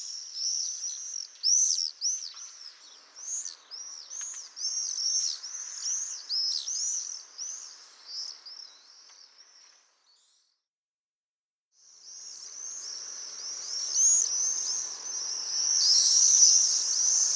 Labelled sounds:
Common Swift (Apus apus)
- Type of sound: flight call